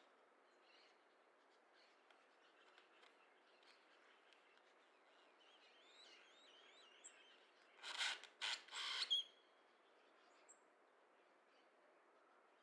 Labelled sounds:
Great-tailed Grackle (Quiscalus mexicanus)
- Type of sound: song